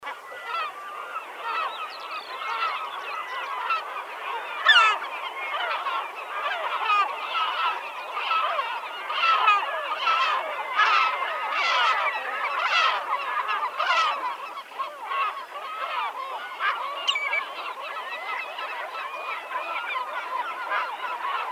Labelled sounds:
Vega Gull (Larus vegae)
- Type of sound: call
- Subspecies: mongolicus
- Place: Boon Tsagaan Lake, Baatsagaan, Bayankhongor, Mongolia
- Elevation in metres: 1300
- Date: 2019-05-31 06:07
- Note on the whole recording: [large colony at this location]